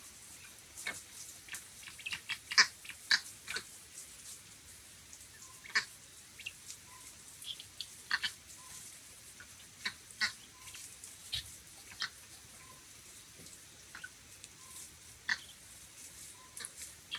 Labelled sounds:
Crested Guineafowl (Guttera pucherani)
- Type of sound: call
- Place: San Sebastian, Vilanculos, Inhambane, Mozambique
- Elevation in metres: 30
- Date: 2021-05-22 06:15